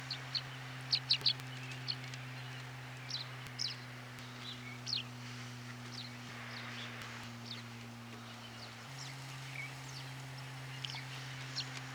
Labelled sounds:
Tawny Pipit (Anthus campestris)
- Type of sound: flight call
- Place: Arrondissement d'Arles (near Arles), Bouches-du-Rhone, Provence-Alpes-Côte d'Azur, France
- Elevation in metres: 0
- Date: 2023-04-10 08:30